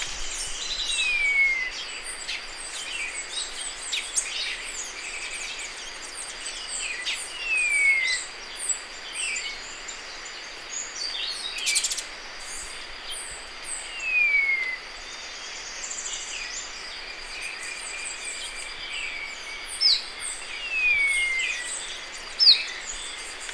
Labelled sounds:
Buff-throated Saltator (Saltator maximus)
- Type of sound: call
- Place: Mindo (near San Carlos), Cantón San Miguel de Los Bancos, Pichincha, Ecuador
- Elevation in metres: 1300
- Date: 2023-11-15 06:15